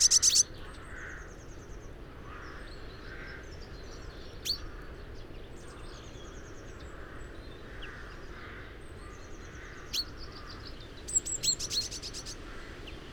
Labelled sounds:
Eurasian Blue Tit (Cyanistes caeruleus)
- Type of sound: call
- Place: Ryedale District (near Helperthorpe), North Yorkshire, England, United Kingdom
- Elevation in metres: 80
- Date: 2018-02-11 07:50